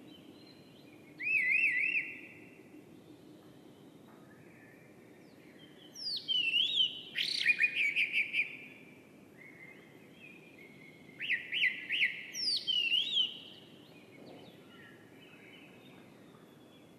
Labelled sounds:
Chinese Blackbird (Turdus mandarinus)